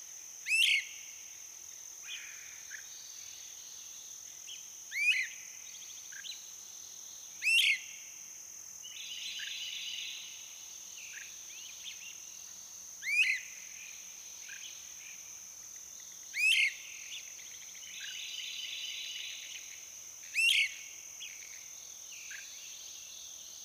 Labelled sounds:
Great Crested Flycatcher (Myiarchus crinitus)
- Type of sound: dawn song